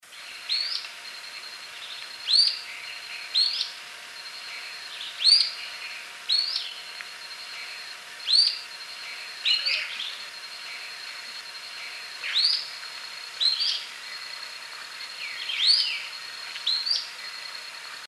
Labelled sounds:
Grey-bellied Spinetail (Synallaxis cinerascens)
- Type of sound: song
- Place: Serra do Japi, Jundiaí, São Paulo, Brazil
- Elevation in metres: 990
- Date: 1990-11-24 9:30
- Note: Fita K7 01-59